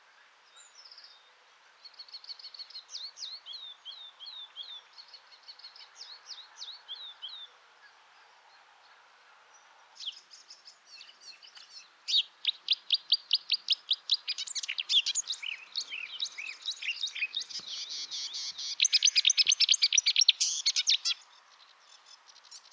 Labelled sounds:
Marsh Warbler (Acrocephalus palustris)
- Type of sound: song